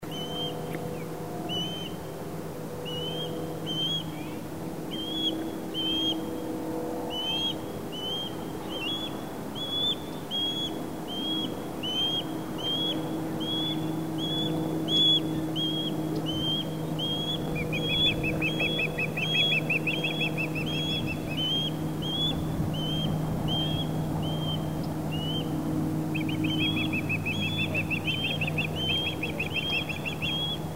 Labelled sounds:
Western Osprey (Pandion haliaetus)
- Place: Fort Pickens, Escambia County, Florida, United States
- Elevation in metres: 0
- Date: 2021-03-07 13:14
- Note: Observed from trail. Osprey are very common in this area and can bee seen nesting along the trail